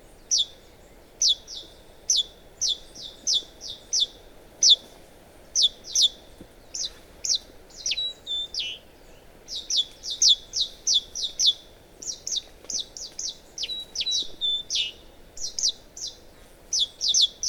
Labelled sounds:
Apo Myna (Goodfellowia miranda)
- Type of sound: call